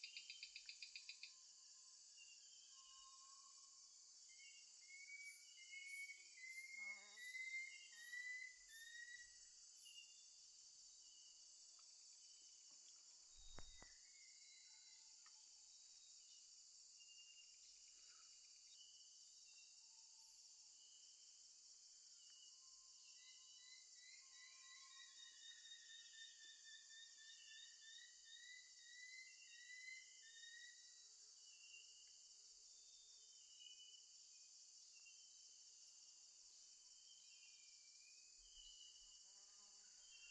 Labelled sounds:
Long-tailed Woodcreeper (Deconychura longicauda)
- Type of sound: song